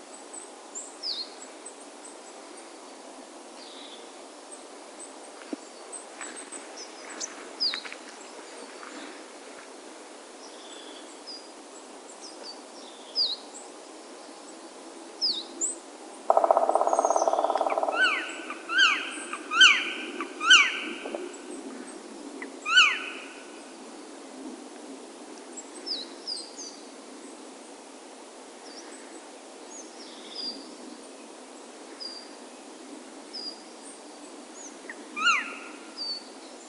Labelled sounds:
Black Woodpecker (Dryocopus martius)
- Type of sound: call